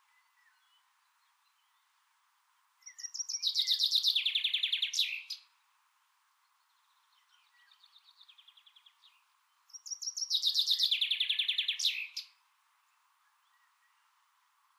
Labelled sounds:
Common Chaffinch (Fringilla coelebs)
- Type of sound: song